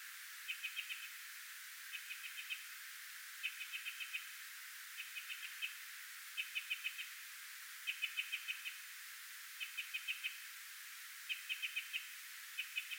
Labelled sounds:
Red Crossbill (Loxia curvirostra)
- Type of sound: call